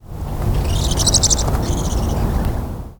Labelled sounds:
Buff-winged Cinclodes (Cinclodes fuscus)
- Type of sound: call, drumming
- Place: Tranque La Cadellada, Batuco, Región Metropolitana, Chile
- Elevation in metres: 500
- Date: 2019-06-23 11:30